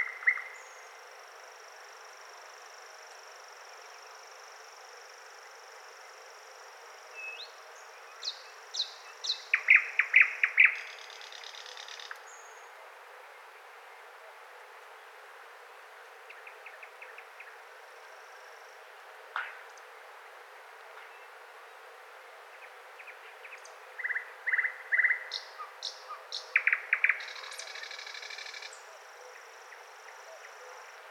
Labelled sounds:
Thrush Nightingale (Luscinia luscinia)
- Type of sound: song